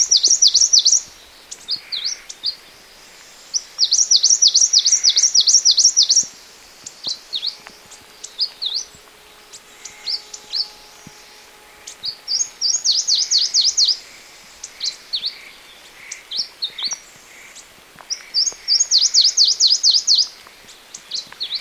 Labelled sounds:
Claudia's Leaf Warbler (Phylloscopus claudiae)
- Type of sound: song